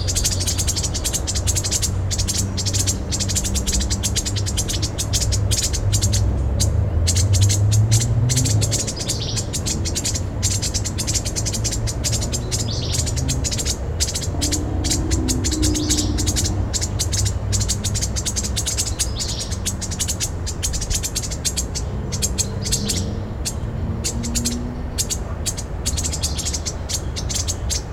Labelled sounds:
Cabanis's Wren (Cantorchilus modestus)
- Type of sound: call